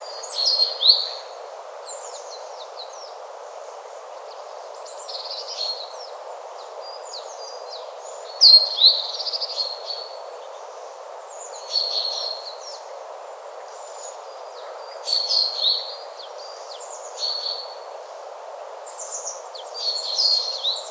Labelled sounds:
Great Tit (Parus major)
- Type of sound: call
- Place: Augsburg, east of Siebenbrunn, Bavarian Swabia, Bavaria (Freuwe), Germany
- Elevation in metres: 500
- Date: 2013-01-07